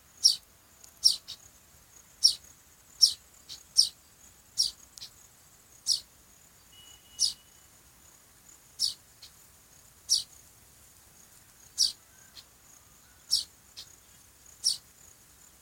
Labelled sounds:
Streaked Weaver (Ploceus manyar)